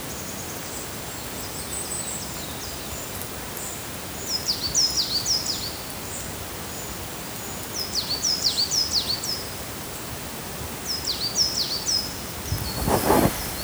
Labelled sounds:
Coal Tit (Periparus ater)
- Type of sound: song
- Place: Fagersta Municipality, Västmanlands län, Sweden
- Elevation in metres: 160
- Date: 2020-07-11 10:00